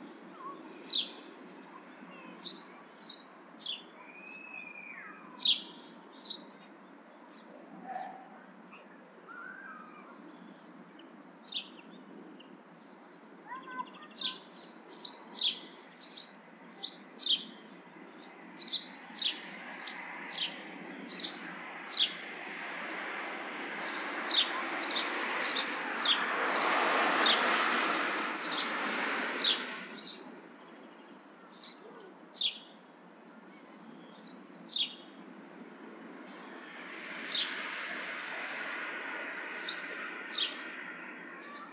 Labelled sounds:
House Sparrow (Passer domesticus)
- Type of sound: call